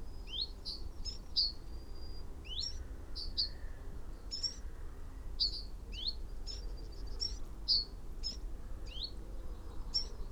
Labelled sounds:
Common Chiffchaff (Phylloscopus collybita)